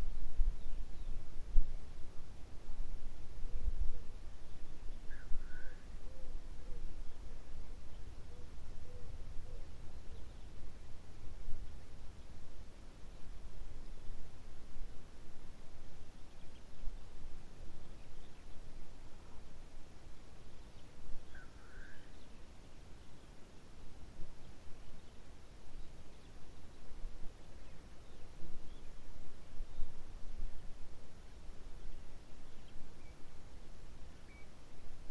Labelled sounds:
Black Grouse (Lyrurus tetrix)